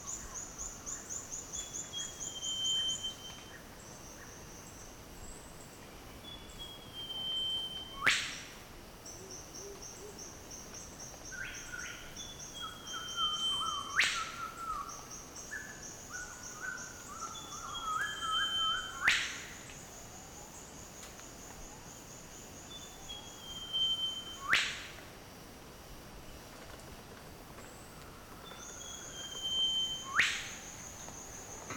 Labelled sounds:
Painted Quail-thrush (Cinclosoma ajax)
- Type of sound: call, song
- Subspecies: goldiei
- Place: Varirata National Park, Central Province, Papua New Guinea
- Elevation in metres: 750
- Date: 1996-08-19